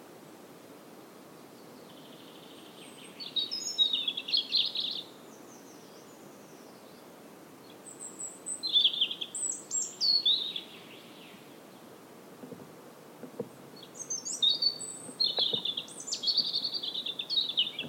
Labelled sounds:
European Robin (Erithacus rubecula)
- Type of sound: song